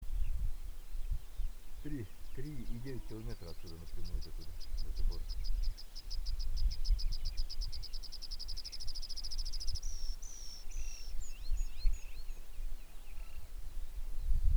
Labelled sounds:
Water Pipit (Anthus spinoletta)
- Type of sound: song
- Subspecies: coutellii
- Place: Lerik, Ardabil Province, Azerbaijan
- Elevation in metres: 2200
- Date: 2019-04-08 08:30